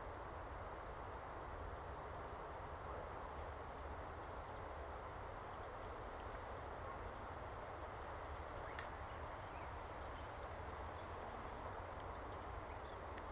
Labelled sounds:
Lesser Whitethroat (Curruca curruca)